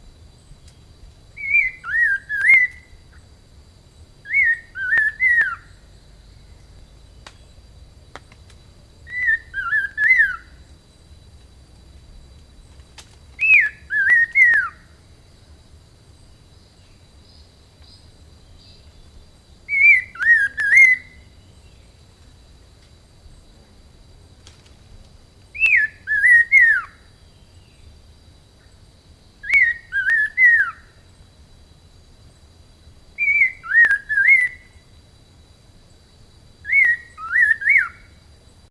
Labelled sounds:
Abbott's Babbler (Malacocincla abbotti)
- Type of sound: song